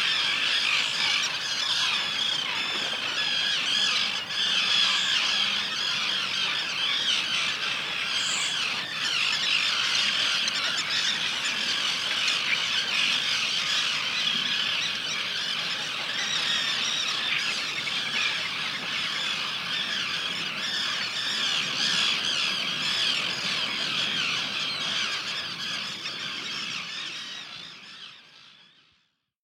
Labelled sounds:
Common Tern (Sterna hirundo)